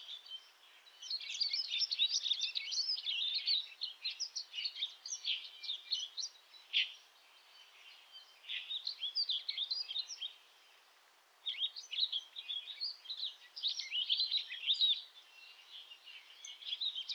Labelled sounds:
Rustic Bunting (Emberiza rustica)
- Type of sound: song